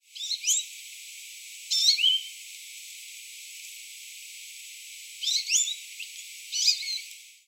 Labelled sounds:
American Goldfinch (Spinus tristis)
- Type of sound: call
- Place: Halifax (near Jeddore Oyster Ponds), Halifax Regional Municipality, Nova Scotia, Canada
- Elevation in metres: 10
- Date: 2007-03-30 13:00